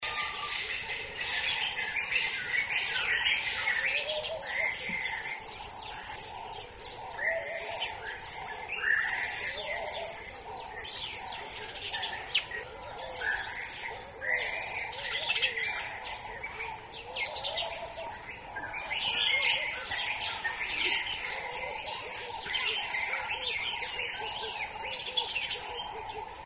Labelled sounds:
Retz's Helmetshrike (Prionops retzii)
- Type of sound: call
- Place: Mapungubwe National Park, South Africa
- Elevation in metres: 515
- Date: 2011-04-14 06:20
- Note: Short song followed by rasping contact call